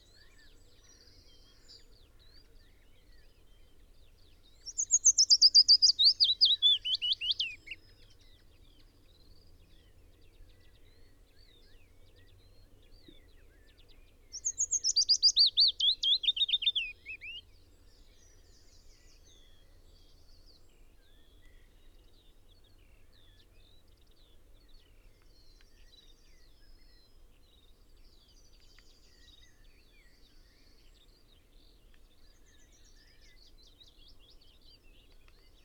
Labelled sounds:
Willow Warbler (Phylloscopus trochilus)
- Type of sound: song